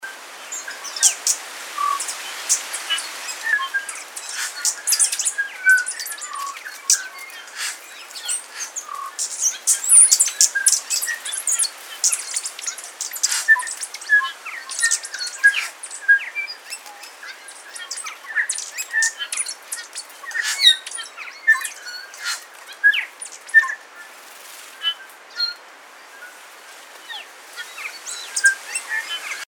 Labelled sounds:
Stitchbird (Notiomystis cincta)
- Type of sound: call, song
- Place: Tiritiri Matangi Island, New Zealand
- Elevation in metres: 60
- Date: 2014-11-12 12:00
- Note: Natural interaction vocalizations among 4-6 individuals (mostly males) as they chased around a feeding station near the ground at the crest of a broad hill. Several Anthornis were present, one of which was producing the lower frequency musical sounds and rougher 'zhert' sounds competing with the Notiomystis (which were producing the more liquid sounds and sharper 'tzik' calls)